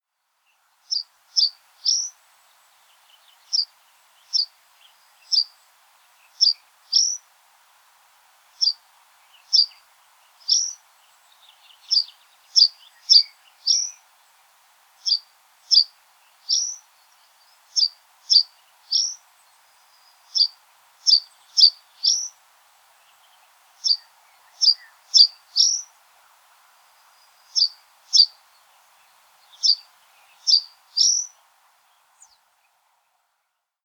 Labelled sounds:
Common Reed Bunting (Emberiza schoeniclus)
- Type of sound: song
- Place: Levanger, Levanger, Nord-Trøndelag, Norway
- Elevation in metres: 20
- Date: 2014-06-23 13:00